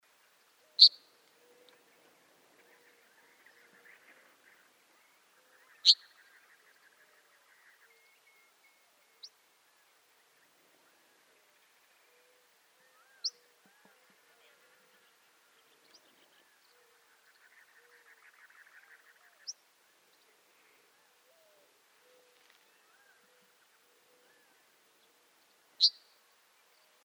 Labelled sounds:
Eastern Meadowlark (Sturnella magna)
- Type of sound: call
- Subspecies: lilianae
- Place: State Line Road, Hidalgo County, New Mexico, United States
- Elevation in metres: 1200
- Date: 2015-05-26 06:52
- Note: calling from the top of a yucca